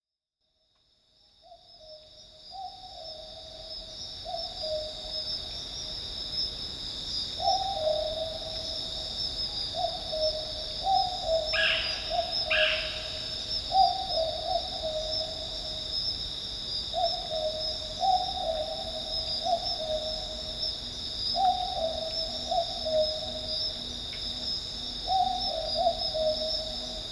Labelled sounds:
Australian Boobook (Ninox boobook)
- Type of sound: song
- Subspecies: boobook
- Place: Coorongooba campground, Wollemi NP, New South Wales, Australia
- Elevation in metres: 280
- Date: 2019-03-04 01:00